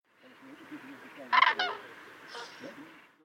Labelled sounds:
Common Crane (Grus grus)
- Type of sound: flight call
- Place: Amel, Liège, Wallonie, Belgium
- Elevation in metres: 460
- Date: 2021-02-20 16:40